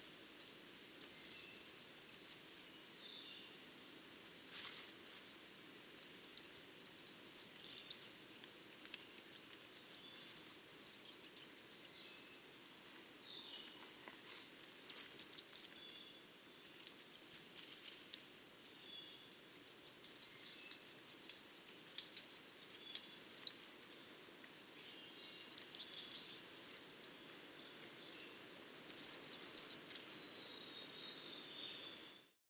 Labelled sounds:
Black-cheeked Warbler (Basileuterus melanogenys)
- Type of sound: song